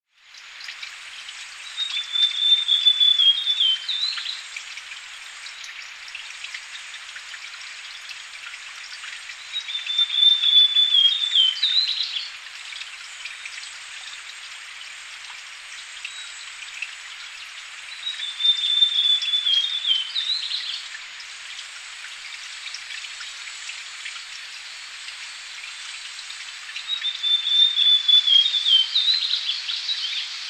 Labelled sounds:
Amazonian Grosbeak (Cyanoloxia rothschildii)
- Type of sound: song
- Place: Villa Tunari, Cochabamba, Bolivia
- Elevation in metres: 300
- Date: 1994-12-28
- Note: ID certainty 90%. (Archiv. tape 25 side A track 16 seq. C)